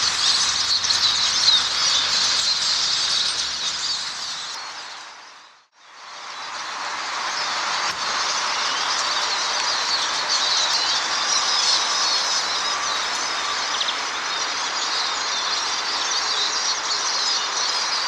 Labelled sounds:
Eurasian Siskin (Spinus spinus)
- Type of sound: call